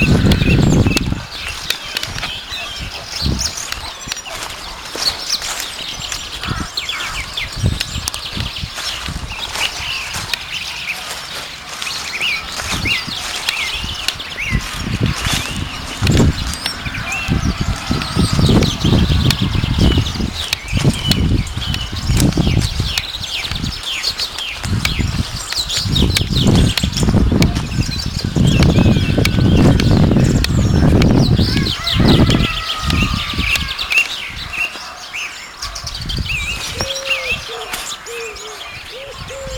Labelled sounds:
Song Thrush (Turdus philomelos)
- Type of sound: song